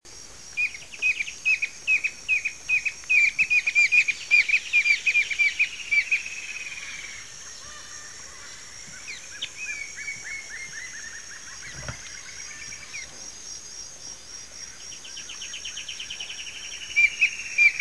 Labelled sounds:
Klages's Antwren (Myrmotherula klagesi)
- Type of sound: call, song
- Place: Anavilhanas Archipelago, Amazonas, Brazil
- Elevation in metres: 10
- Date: 1996-11-10 10:00